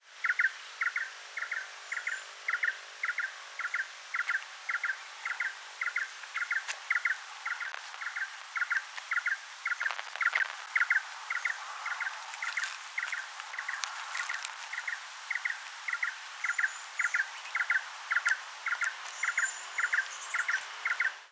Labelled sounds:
Blue-eared Barbet (Psilopogon duvaucelii)
- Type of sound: song
- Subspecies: orientalis
- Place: Botum Sakor National Park, Koh Kong Province, Cambodia
- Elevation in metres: 280
- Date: 2018-02-18 10:00